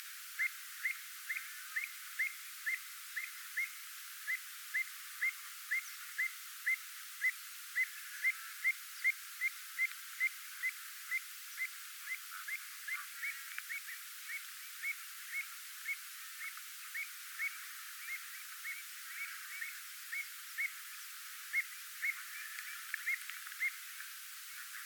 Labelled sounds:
Pied Avocet (Recurvirostra avosetta)
- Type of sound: call
- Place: Arrondissement de Narbonne (near Port-la-Nouvelle), Aude, Occitanie, France
- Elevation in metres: 0
- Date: 2023-04-05 10:00